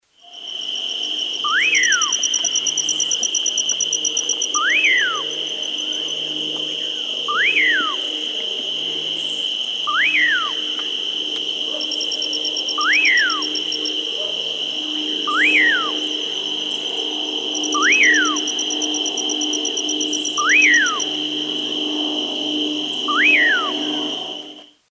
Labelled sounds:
Pauraque (Nyctidromus albicollis)
- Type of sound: song
- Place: Edinburg, Hidalgo, Texas, United States
- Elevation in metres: 20
- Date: 2017-04-26 23:00
- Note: Natural song from an unseen bird in Prosopis-dominated open South Texas brushland. Moonless night